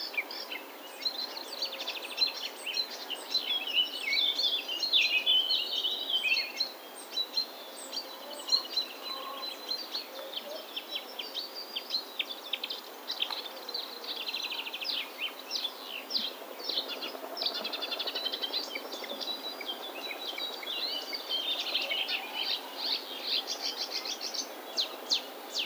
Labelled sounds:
Marsh Warbler (Acrocephalus palustris)